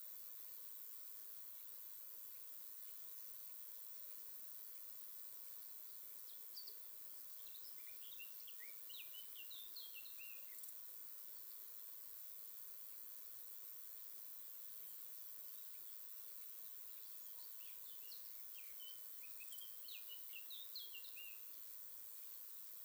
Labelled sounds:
Eurasian Blackcap (Sylvia atricapilla)
- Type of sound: song